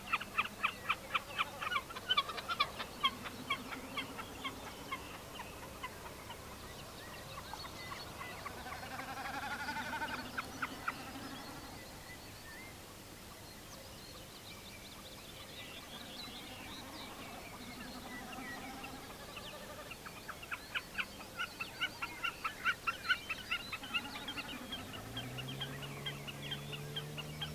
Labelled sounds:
Common Snipe (Gallinago gallinago)